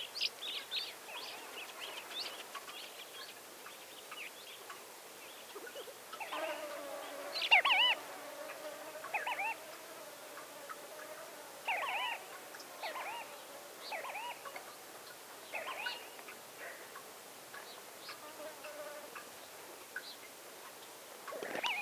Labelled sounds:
Namaqua Sandgrouse (Pterocles namaqua)
- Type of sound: call